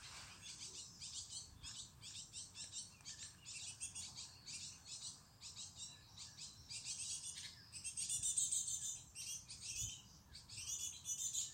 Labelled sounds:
Great Tit (Parus major)
- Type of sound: begging call